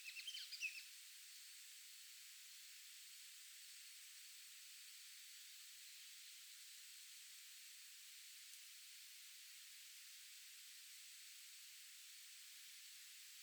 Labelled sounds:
Grey-collared Becard (Pachyramphus major)
- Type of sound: call